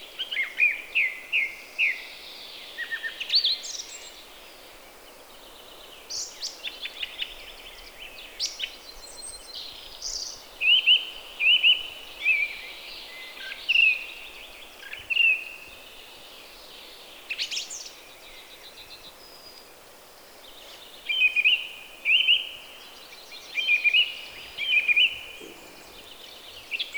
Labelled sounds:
Song Thrush (Turdus philomelos)
- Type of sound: song